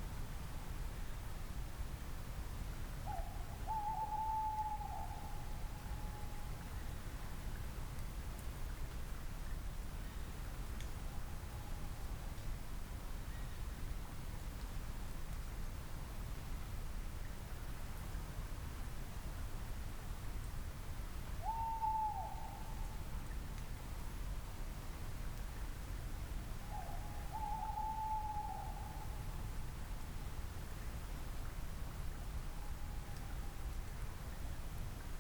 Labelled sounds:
Tawny Owl (Strix aluco)
- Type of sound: song